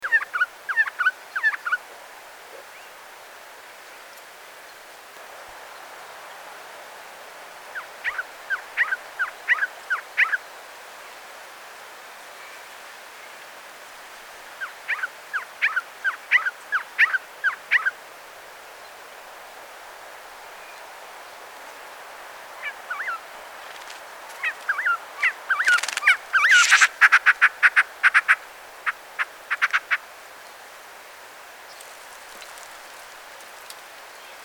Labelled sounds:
Spotted Wren (Campylorhynchus gularis)
- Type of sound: song
- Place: lower NE slope Volcan de Fuego, Jalisco, Mexico
- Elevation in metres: 1800
- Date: 2015-04-06 16:17